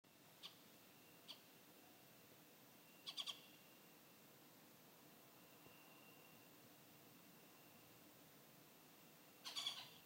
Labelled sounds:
Little Owl (Athene noctua)
- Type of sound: nocturnal flight call
- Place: Martignacco, Ente di decentramento regionale di Udine, Friuli-Venezia Giulia, Italy
- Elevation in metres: 140
- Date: 2018-09-07 01:47